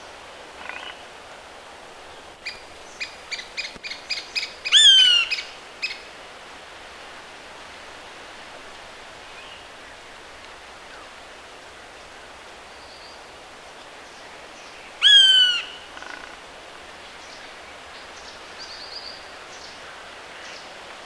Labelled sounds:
Lesser Yellownape (Picus chlorolophus)
- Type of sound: call